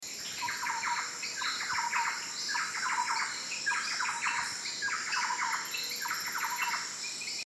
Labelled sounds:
Thrush-like Wren (Campylorhynchus turdinus)
- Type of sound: alarm call
- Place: Fitzcarrald, Manú Province, Madre de Dios, Peru
- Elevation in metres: 320
- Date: 2017-10-27 11:00